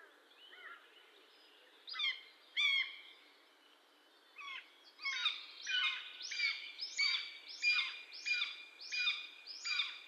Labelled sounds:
Common Buzzard (Buteo buteo)
- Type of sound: call